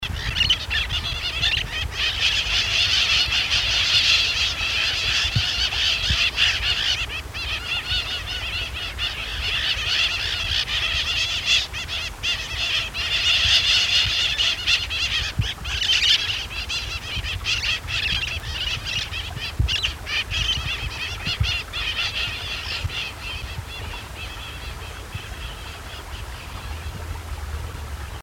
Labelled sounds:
White-eyed Parakeet (Psittacara leucophthalmus)
- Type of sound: flight call
- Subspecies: callogenys
- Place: Zamora-Chinchipe: 1 km N Valladolid, Ecuador
- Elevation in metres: 1770
- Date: 2012-08-30 12:00
- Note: Flock. Humid forest and pasture